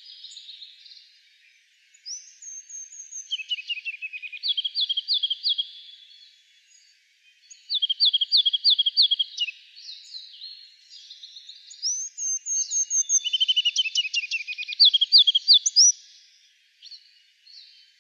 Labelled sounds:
Ruby-crowned Kinglet (Corthylio calendula)
- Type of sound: song